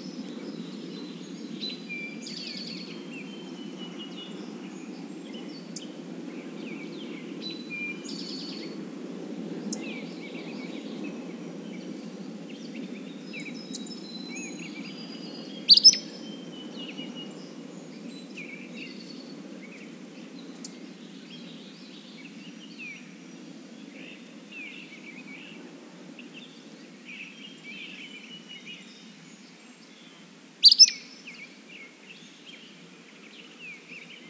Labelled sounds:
Acadian Flycatcher (Empidonax virescens)
- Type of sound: song